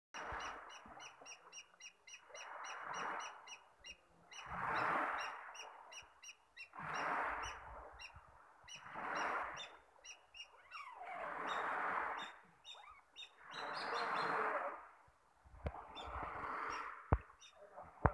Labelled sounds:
Crowned Hornbill (Lophoceros alboterminatus)
- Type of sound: call
- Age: adult
- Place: Rubondo island NP, Tanzania
- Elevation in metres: 1300
- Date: 2019-11-16
- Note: a bird seen eating fruits in a fig tree near the shore